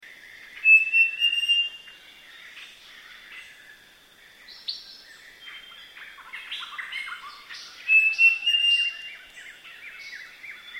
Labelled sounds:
Scaly-breasted Illadopsis (Illadopsis albipectus)
- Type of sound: song
- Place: KEEP Bandas, Kakamega Forest, Kenya
- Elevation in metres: 1625
- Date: 2012-02-28 6:45